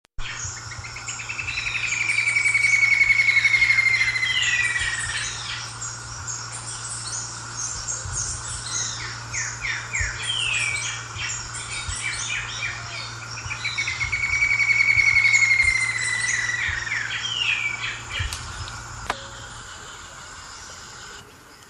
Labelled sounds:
Straight-billed Woodcreeper (Dendroplex picus)
- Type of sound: song
- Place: Padre Island, near Cumaceba Lodge, Peru
- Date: 2006-02-01